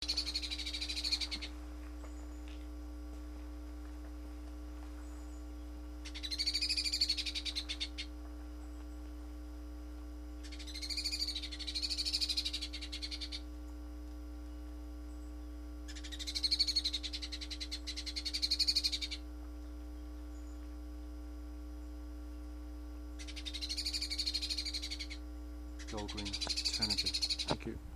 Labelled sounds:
Gold-ringed Tanager (Bangsia aureocincta)
- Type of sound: call
- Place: Alto Galapagos, Colombia
- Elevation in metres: 1500
- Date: 2010-01-31 11:00
- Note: altitude may be a bit lower than stated